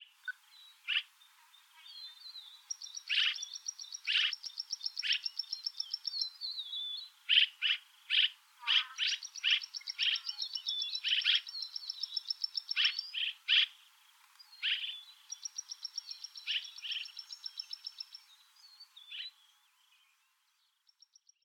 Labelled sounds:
Greater Striped Swallow (Cecropis cucullata)
- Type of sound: call
- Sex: female, male
- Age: adult
- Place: JB Marks Local Municipality (near Buffelsvallei), Southern DC, North West, South Africa
- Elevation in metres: 1500
- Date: 2022-01-02 06:30
- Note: Calling from tree near culvert which is their nesting site